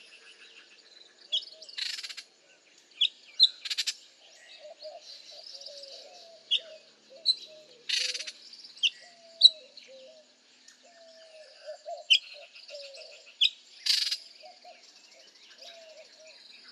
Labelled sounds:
Streak-backed Oriole (Icterus pustulatus)
- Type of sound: dawn song